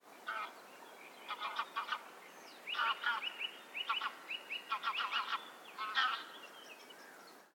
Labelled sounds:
Greylag Goose (Anser anser)
- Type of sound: song
- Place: Gmina Urszulin (near Babsk), Włodawa County, Lublin Voivodeship, Poland
- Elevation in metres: 170
- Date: 2022-04-30 19:25
- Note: small lake with dense reeds, 2 birds (pair?) in fly and landing